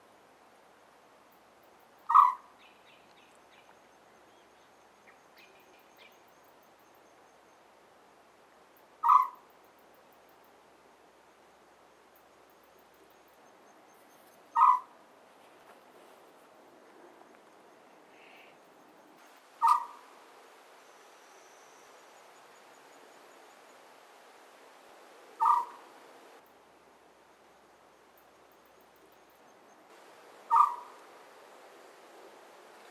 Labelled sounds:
African Scops Owl (Otus senegalensis)
- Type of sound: call
- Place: Grahamstown, Western District, Eastern Cape, South Africa
- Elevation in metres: 120
- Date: 2019-04-29 06:30